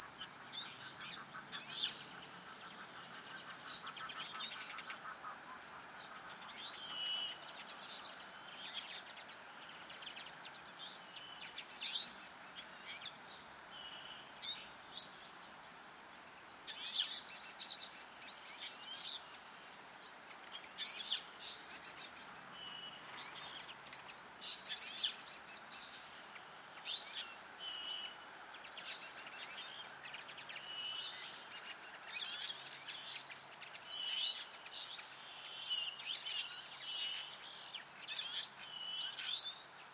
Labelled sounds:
Twite (Linaria flavirostris)
- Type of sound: song
- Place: Straumsbukta SNI, Norway
- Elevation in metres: 10
- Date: 2017-05-21 06:00
- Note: Mic EM-172 Zoom H6